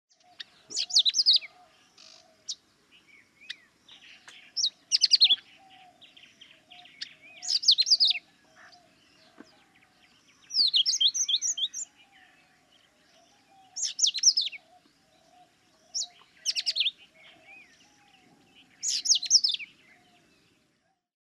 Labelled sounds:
Indian Robin (Copsychus fulicatus)
- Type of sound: song
- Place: Bundala Ramsar Wetland, Sri Lanka
- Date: 2016-03-27 7:00